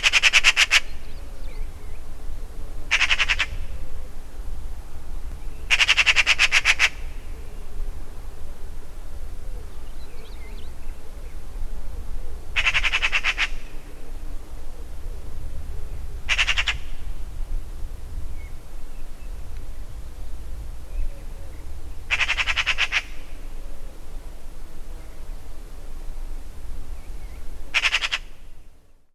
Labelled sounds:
Eurasian Magpie (Pica pica)
- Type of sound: call